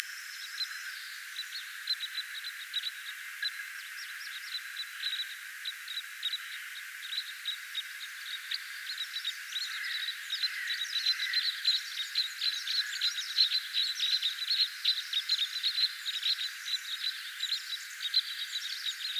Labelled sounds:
Red Crossbill (Loxia curvirostra)
- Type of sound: call
- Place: Baikal Ringing Station, Tankhoy, Irkutsk, Russian Federation
- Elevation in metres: 440
- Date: 2018-06-08 05:32